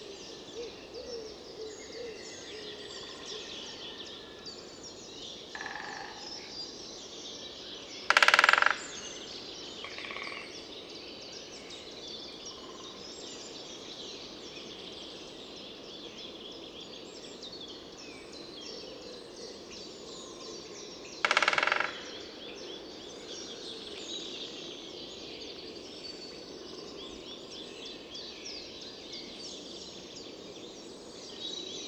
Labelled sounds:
Great Spotted Woodpecker (Dendrocopos major)
- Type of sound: drumming